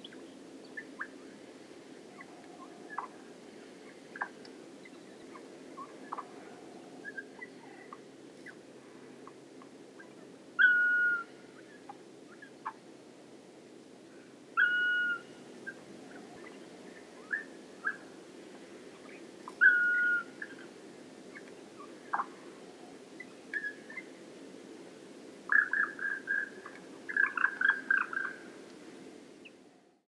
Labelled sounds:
Black Woodpecker (Dryocopus martius)
- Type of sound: song